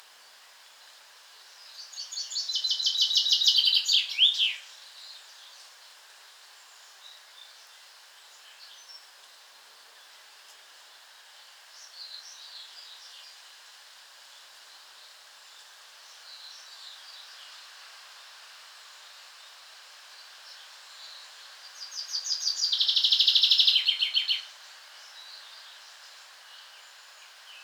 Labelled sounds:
Common Chaffinch (Fringilla coelebs)
- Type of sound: song
- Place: Vigneux-de-Bretagne, Loire-Atlantique, Pays de la Loire, France
- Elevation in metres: 80
- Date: 2017-06-05 15:14